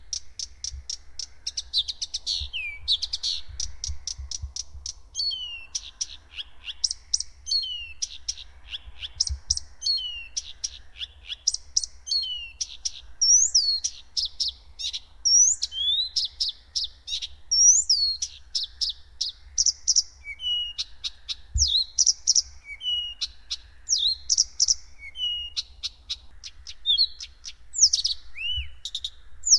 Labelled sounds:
Blyth's Reed Warbler (Acrocephalus dumetorum)